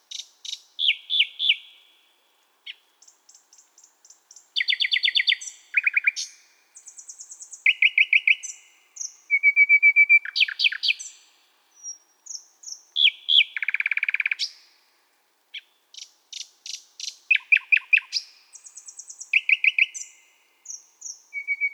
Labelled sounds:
Common Nightingale (Luscinia megarhynchos)
- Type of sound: song